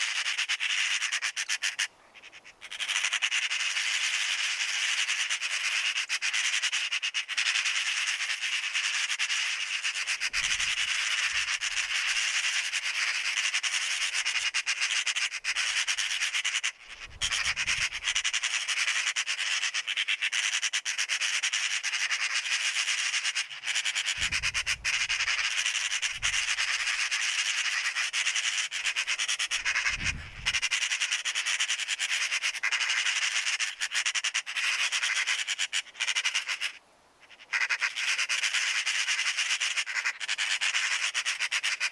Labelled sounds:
Eurasian Magpie (Pica pica)
- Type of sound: call